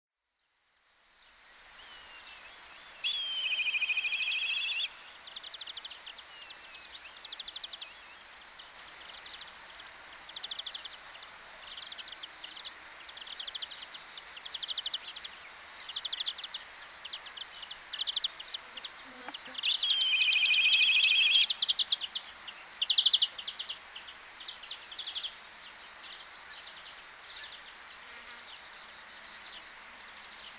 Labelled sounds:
Black Kite (Milvus migrans)
- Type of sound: call
- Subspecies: migrans
- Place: Huesca, Spain
- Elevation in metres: 475
- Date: 2012-07-17 9:30
- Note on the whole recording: Call from perch and reacting on calling flying bird